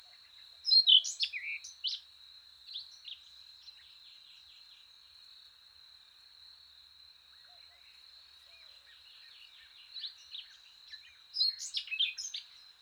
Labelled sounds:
Orange-billed Nightingale-Thrush (Catharus aurantiirostris)
- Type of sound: song
- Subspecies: melpomene
- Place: MEX OAX MONTE ALBAN, Mexico
- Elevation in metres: 1800
- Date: 2022-07-05 08:49